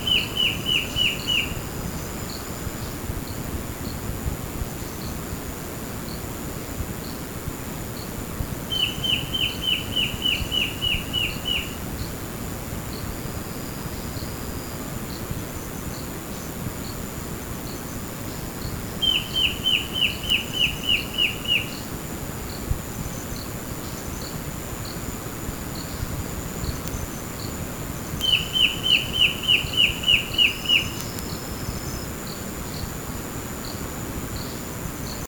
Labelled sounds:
Zeledon's Antbird (Percnostola zeledoni)
- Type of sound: song